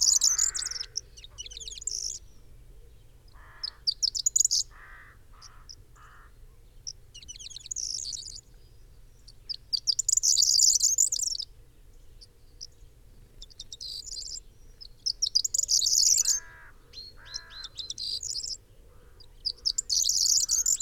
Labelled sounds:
Corn Bunting (Emberiza calandra)
- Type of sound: song